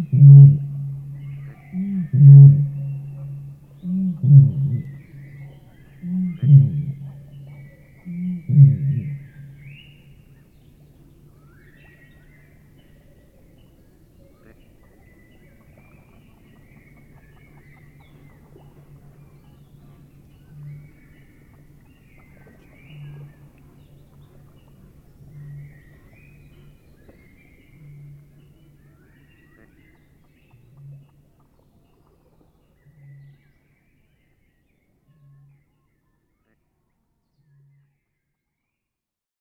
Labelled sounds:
Eurasian Bittern (Botaurus stellaris)
- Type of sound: song